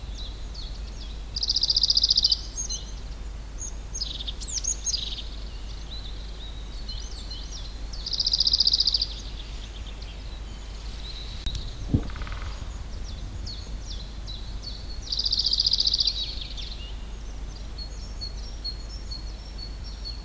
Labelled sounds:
Cirl Bunting (Emberiza cirlus)
- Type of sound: song
- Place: Parentis-en-Born, Landes forest, Aquitaine, France
- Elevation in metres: 40
- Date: 2016-03-21 10:30
- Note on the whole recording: Song coming from a patch of young pines at forest edge